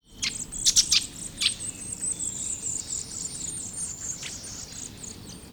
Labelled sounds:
Eurasian Nuthatch (Sitta europaea)
- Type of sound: begging call, call, hatchling or nestling
- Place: Vloethemveldbos, Snellegem, Belgium
- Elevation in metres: 30
- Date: 2021-05-28 09:48